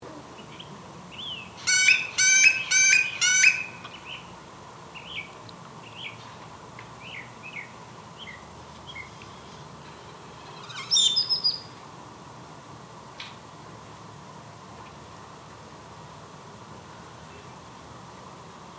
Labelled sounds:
Great-tailed Grackle (Quiscalus mexicanus)
- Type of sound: song
- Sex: male
- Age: adult
- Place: Lake Havasu City, Mohave County, Arizona, United States
- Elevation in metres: 240
- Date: 2021-03-06 10:00
- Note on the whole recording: About 40m away in suburban neighborhood